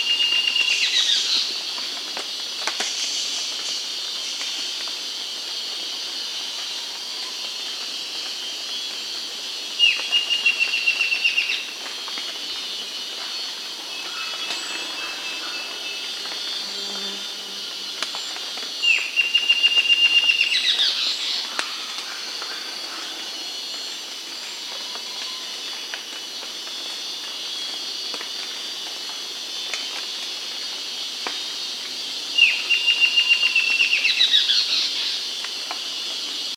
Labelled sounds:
Spix's Warbling Antbird (Hypocnemis striata)
- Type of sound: song